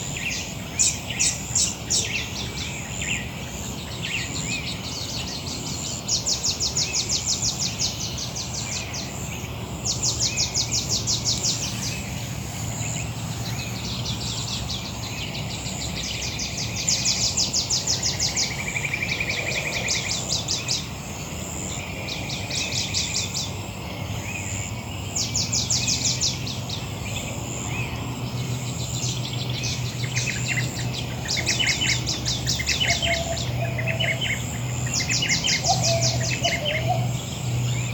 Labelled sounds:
Red-headed Myzomela (Myzomela erythrocephala)
- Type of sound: dawn song
- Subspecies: erythrocephala
- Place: Charles Darwin University, Darwin Municipality, Northern Territory, Australia
- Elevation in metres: 10
- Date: 2021-05-05 06:33
- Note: two birds vocalising in response to one another